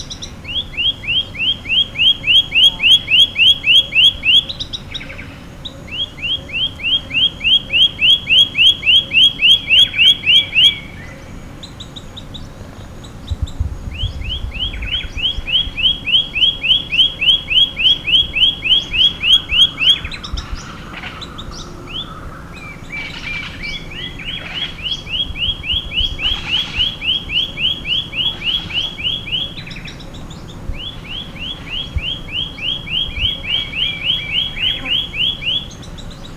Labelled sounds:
Grey-chested Greenlet (Hylophilus semicinereus)
- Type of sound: song
- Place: Oriximiná, Pará, Brazil
- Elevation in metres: 20
- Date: 2016-07-15 07:00